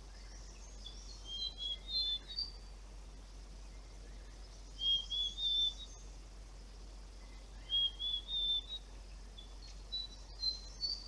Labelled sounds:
Large Niltava (Niltava grandis)
- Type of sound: song